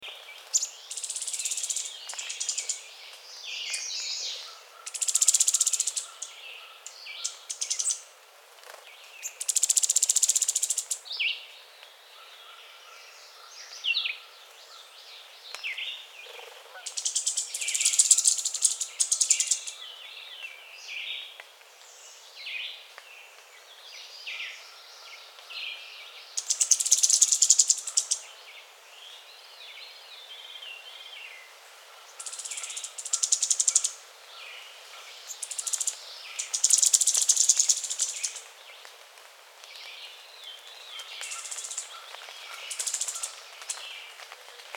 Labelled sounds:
Black-and-white Warbler (Mniotilta varia)
- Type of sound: call
- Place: Tamarac NWR, Becker Co., Minnesota, United States
- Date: 2007-06-14 08:30
- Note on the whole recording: calls from two males fighting, with a female nearby